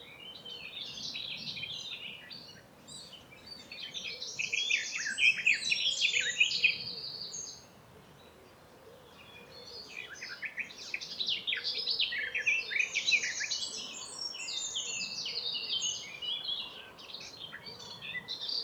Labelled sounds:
Garden Warbler (Sylvia borin)
- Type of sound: song